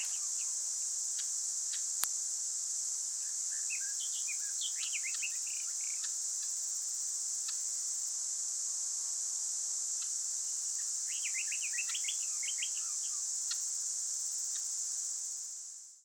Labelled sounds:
Eastern Orphean Warbler (Curruca crassirostris)
- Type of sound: song